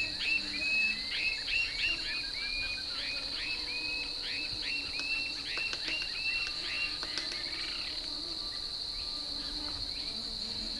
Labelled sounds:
Bronzy Jacamar (Galbula leucogastra)